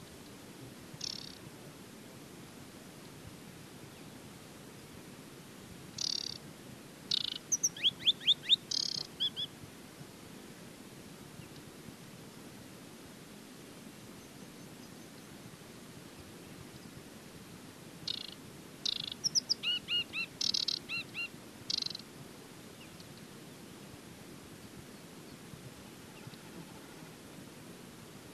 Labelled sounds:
Aquatic Warbler (Acrocephalus paludicola)
- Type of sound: song